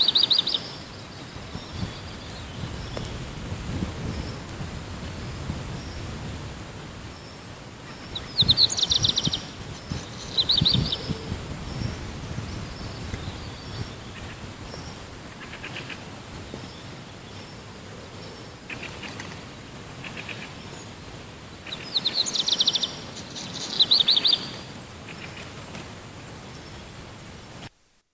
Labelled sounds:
Common Redstart (Phoenicurus phoenicurus)
- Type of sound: song